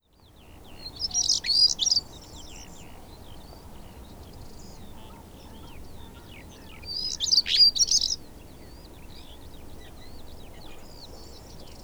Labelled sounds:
European Stonechat (Saxicola rubicola)
- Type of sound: song
- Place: Valencia de Don Juan (near Fuentes de los Oteros), León, Castilla y León, Spain
- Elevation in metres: 800
- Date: 2024-02-20 10:25